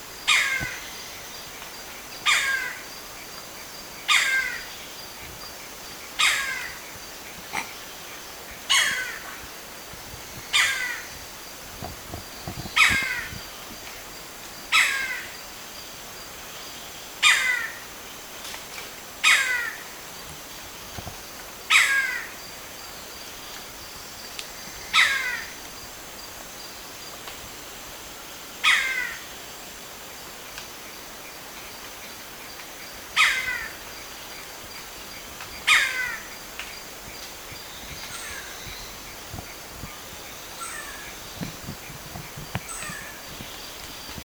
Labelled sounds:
Red-necked Woodpecker (Campephilus rubricollis)
- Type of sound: call